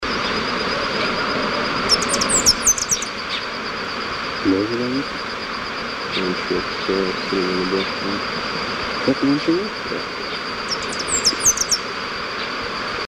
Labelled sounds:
Orange-billed Sparrow (Arremon aurantiirostris)
- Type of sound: song
- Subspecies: occidentalis
- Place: Santo Domingo: Loma Panecillo, Ecuador
- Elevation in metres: 700
- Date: 1991-11-15 05:57